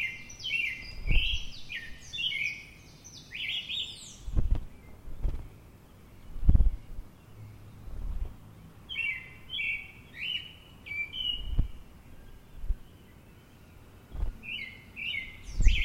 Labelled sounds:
Black-billed Thrush (Turdus ignobilis)
- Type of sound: dawn song